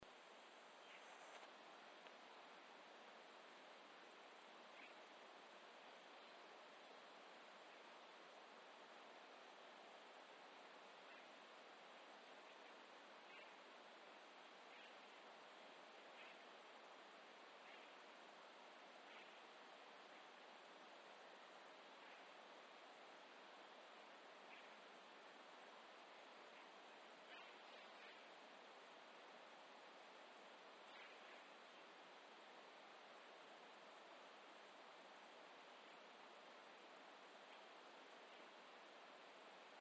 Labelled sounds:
Azure Dollarbird (Eurystomus azureus)
- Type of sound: call
- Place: Bacan, northern lowlands northeast of Mt Sibela, North Maluku, Indonesia
- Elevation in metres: 250
- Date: 2014-09-16 08:18